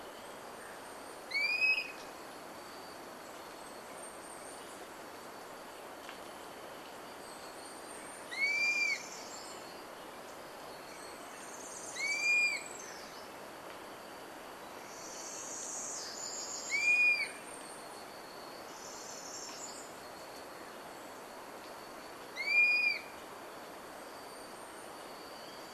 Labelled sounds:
Dusky-capped Flycatcher (Myiarchus tuberculifer)
- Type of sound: call
- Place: Mindo, Pichincha, Ecuador
- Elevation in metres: 1200
- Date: 2015-04-10 10:30